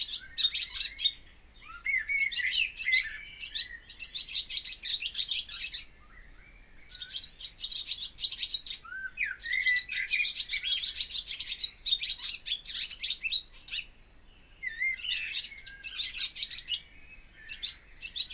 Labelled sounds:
Barn Swallow (Hirundo rustica)
- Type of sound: song